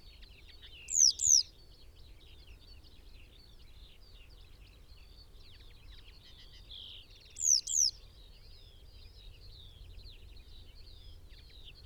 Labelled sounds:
Western Yellow Wagtail (Motacilla flava)